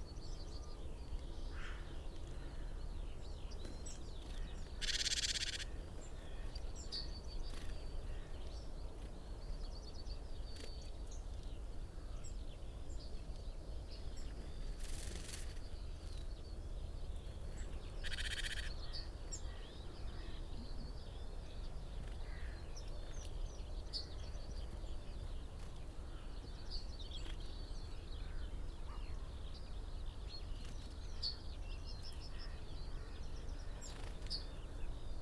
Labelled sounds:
Great Tit (Parus major)
- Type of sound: call